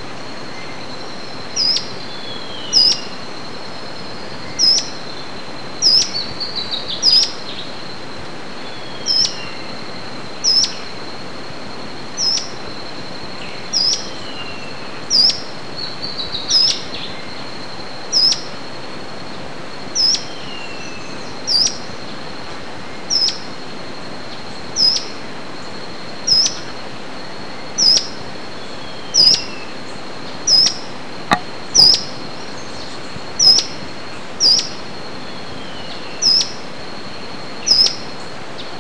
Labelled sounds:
Grey-bellied Spinetail (Synallaxis cinerascens)
- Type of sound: call